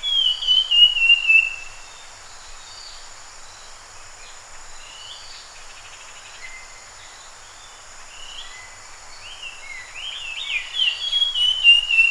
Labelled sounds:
Rufous-crowned Babbler (Malacopteron magnum)
- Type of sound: song